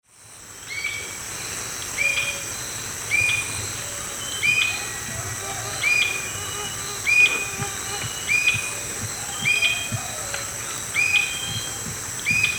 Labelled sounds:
White-chinned Jacamar (Galbula tombacea)
- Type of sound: call
- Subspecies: tombacea
- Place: Sucumbíos: 'Sacha Lodge', n bank Río Napo, Ecuador
- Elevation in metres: 230
- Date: 1995-01-09 17:05